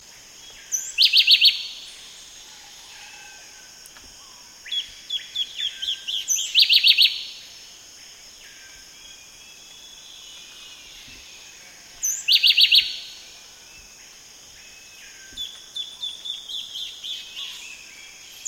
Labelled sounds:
White-breasted Wood Wren (Henicorhina leucosticta)
- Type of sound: song
- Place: 'piste Armontabo', piste de Saut Maripa, Saint-Georges, French Guiana
- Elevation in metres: 90
- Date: 2019-01-27 08:30